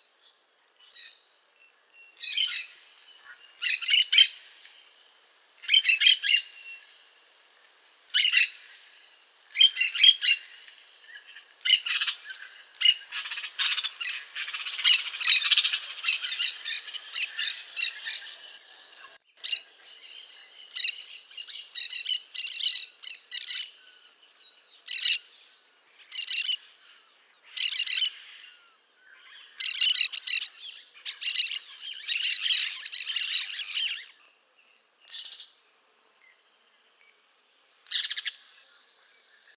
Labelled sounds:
Yellow-chevroned Parakeet (Brotogeris chiriri)
- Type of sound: call